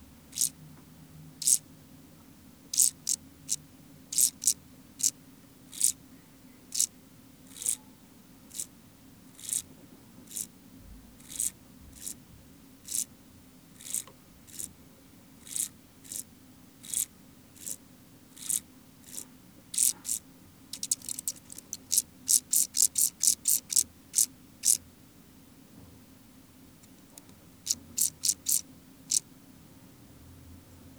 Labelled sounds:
Field Grasshopper (Chorthippus brunneus)
- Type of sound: rivalry song
- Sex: male
- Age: adult
- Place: Amsterdam, Geuzenveld, Netherlands
- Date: 1992-08-08
- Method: studio recording
- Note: rivaliserende mannen, op 0.00